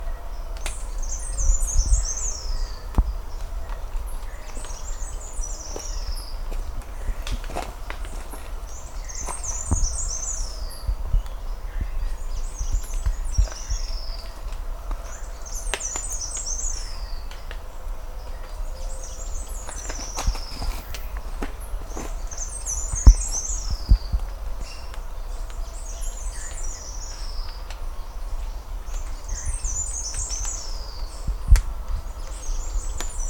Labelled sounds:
Ochraceous Wren (Troglodytes ochraceus)
- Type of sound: Song
- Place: Cerro Gaital, Anton, Cocle, Panama
- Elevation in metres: 850
- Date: 2007-11-25